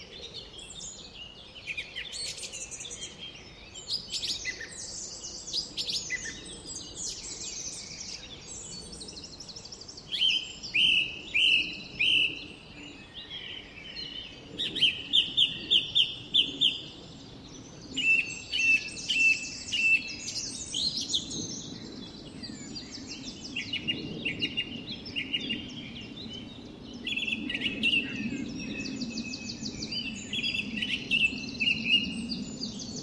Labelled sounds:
Song Thrush (Turdus philomelos)
- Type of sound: song